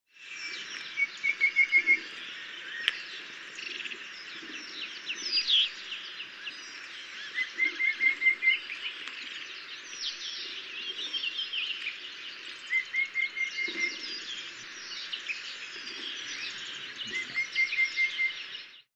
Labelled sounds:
Buff-chested Babbler (Cyanoderma ambiguum)
- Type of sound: song
- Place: Shilong - Cherrapunjee rd, Meghalaya, India
- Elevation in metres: 1800
- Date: 2018-03-27 00:00